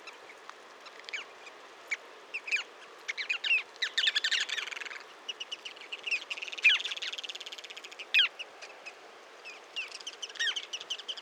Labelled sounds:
Ruddy Turnstone (Arenaria interpres)